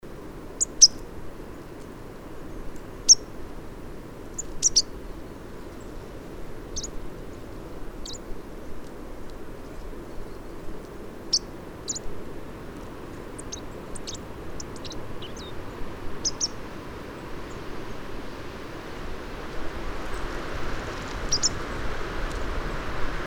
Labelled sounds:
Marsh Tit (Poecile palustris)
- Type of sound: call
- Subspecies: palustris
- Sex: male
- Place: Kruklanki (near Sołtmany), Gołdap County, Warminsko-Mazurskie, Poland
- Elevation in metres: 170
- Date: 2013-03-01 12:00
- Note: Hostile voice on Treecreeper or Willow Tits, probably male, still in winter flock with other species